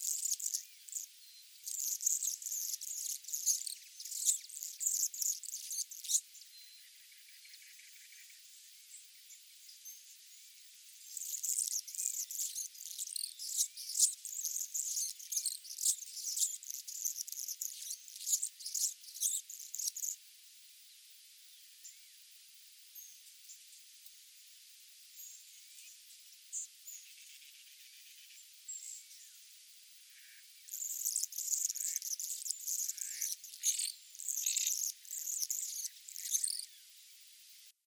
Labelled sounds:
Anna's Hummingbird (Calypte anna)
- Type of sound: song